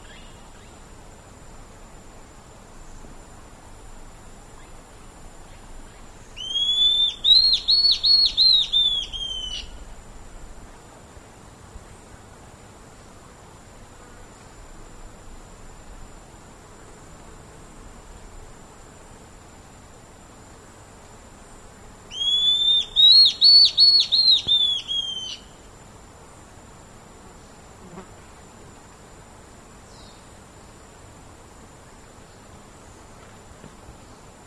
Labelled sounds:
Hairy-crested Antbird (Rhegmatorhina melanosticta)
- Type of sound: song